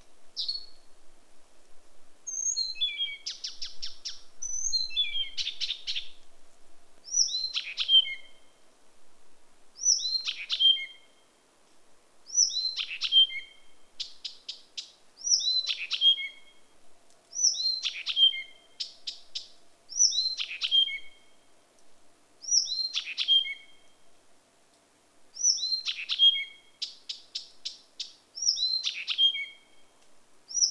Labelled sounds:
Blyth's Reed Warbler (Acrocephalus dumetorum)